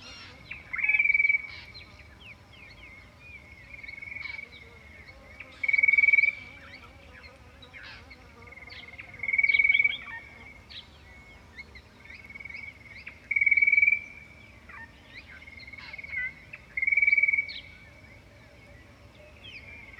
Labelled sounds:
Brubru (Nilaus afer)
- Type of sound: song